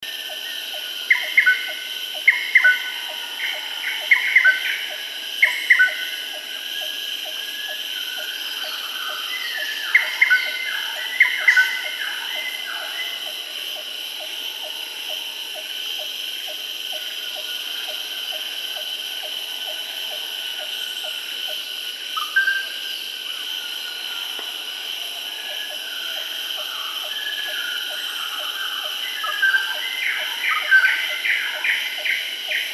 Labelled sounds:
Greater Racket-tailed Drongo (Dicrurus paradiseus)
- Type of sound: song
- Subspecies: brachyphorus
- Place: Kubah National Park, nr Park HQ, Sarawak, Malaysia
- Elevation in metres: 180
- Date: 2014-02-16 07:37